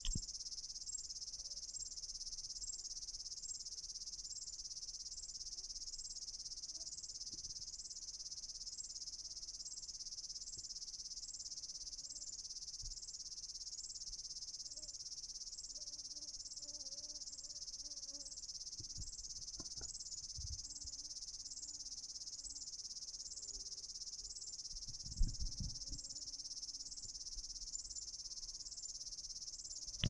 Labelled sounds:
River Warbler (Locustella fluviatilis)
- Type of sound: song
- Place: Visteby, Uppsala, Uppsala län, Sweden
- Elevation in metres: 10
- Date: 2020-06-27 23:00